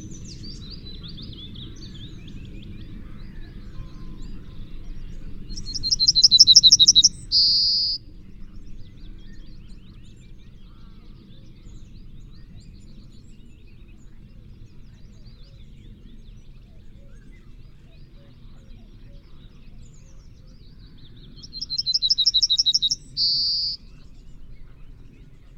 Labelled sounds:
Yellowhammer (Emberiza citrinella)